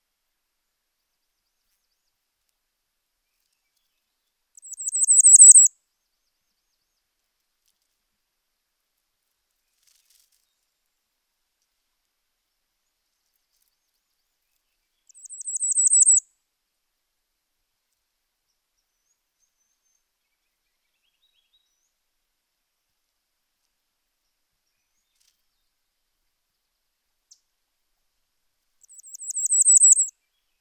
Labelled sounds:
Bay-breasted Warbler (Setophaga castanea)
- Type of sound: song